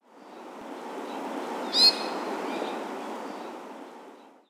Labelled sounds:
Hawaii Amakihi (Chlorodrepanis virens)
- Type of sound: call
- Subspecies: wilsoni
- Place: Hosmer Grove, Haleakala N. P., Maui, Hawaiian Is., USA, United States
- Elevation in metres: 2000
- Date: 2016-06-14 09:57